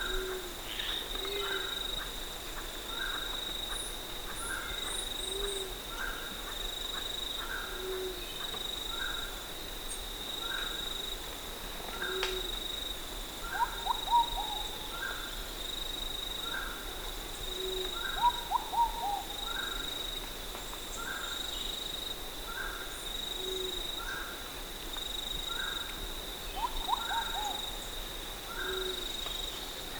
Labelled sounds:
Ruddy Pigeon (Patagioenas subvinacea)
- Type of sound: song